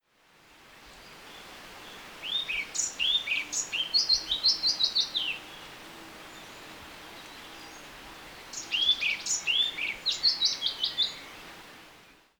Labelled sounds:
Atlas Pied Flycatcher (Ficedula speculigera)
- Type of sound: song
- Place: Ain Draham, Jendouba, Tunisia
- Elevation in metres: 650
- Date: 2015-05-13 13:00